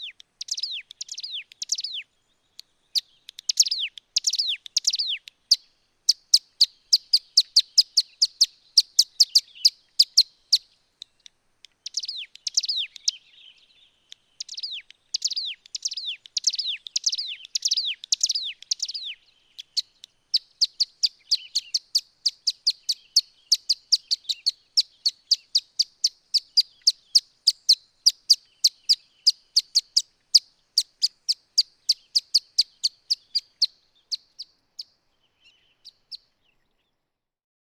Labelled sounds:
Brown Prinia (Prinia polychroa)